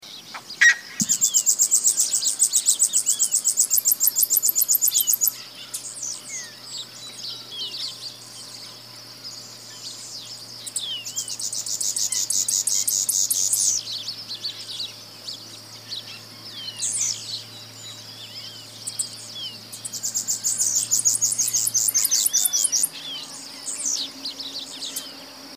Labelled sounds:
Grassland Yellow Finch (Sicalis luteola)
- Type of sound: song
- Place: Coromandel, Minas Gerais, Brazil
- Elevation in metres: 800
- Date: 2011-12-17 06:40